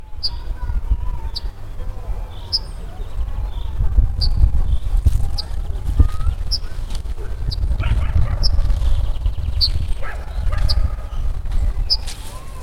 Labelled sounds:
Yellowhammer (Emberiza citrinella)
- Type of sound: call
- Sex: male
- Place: Verkių seniūnija (near Vilnius), Vilniaus miesto savivaldybė, Vilnius County, Lithuania
- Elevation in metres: 110
- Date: 2014-06-21 15:44